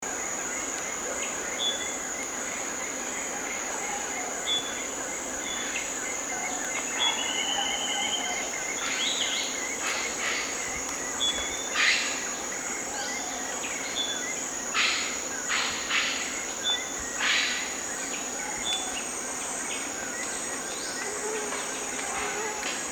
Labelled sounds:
Fiery-capped Manakin (Machaeropterus pyrocephalus)
- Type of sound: song
- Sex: male
- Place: Novo Progresso, State of Pará, Brazil
- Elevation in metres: 260
- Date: 2019-06-18 06:30